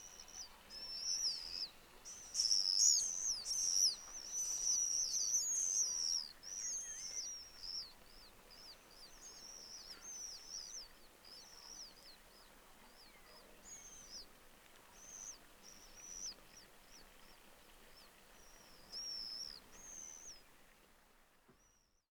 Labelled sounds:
Plain Swift (Apus unicolor)